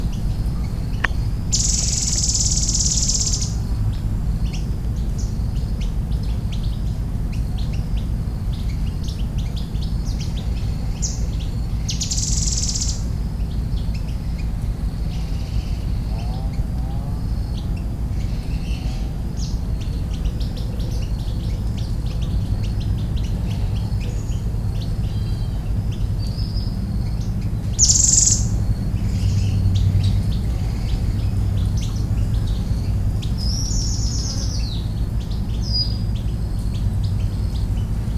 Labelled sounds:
Grey-headed Canary-flycatcher (Culicicapa ceylonensis)
- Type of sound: call
- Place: Hà Nội, Vietnam
- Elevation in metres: 20
- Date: 2015-10-17 16:30
- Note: Small flock (4-5 ind.) of passage migrant birds Different kinds of calls